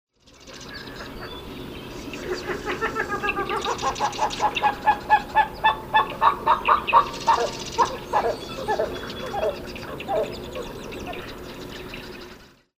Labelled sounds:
Pied-billed Grebe (Podilymbus podiceps)
- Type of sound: song
- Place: north end of Garst Rd, Calipatria, Imperial County, California, United States
- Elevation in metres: -70
- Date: 2018-01-30 11:53